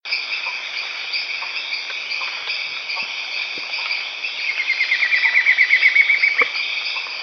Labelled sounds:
Black-banded Woodcreeper (Dendrocolaptes picumnus)
- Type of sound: song
- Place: Kourou, piste de la Montagne Plomb, French Guiana
- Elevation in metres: 10
- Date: 2017-03-05 19:00